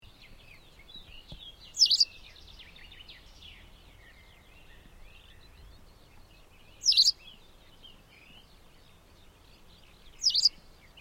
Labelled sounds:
White Wagtail (Motacilla alba)
- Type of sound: call
- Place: Velke Vrbno, Northern Moravia, Czech Republic
- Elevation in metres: 800
- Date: 2008-06-14 14:32